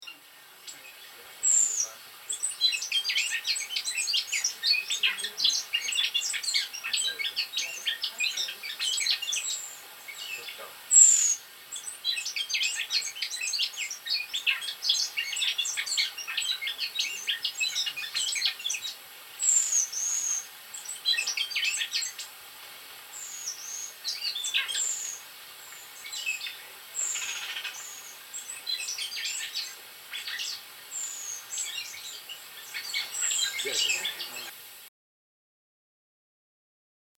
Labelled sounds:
Sri Lanka Whistling Thrush (Myophonus blighi)
- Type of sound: song
- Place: Horton Plains, Sri Lanka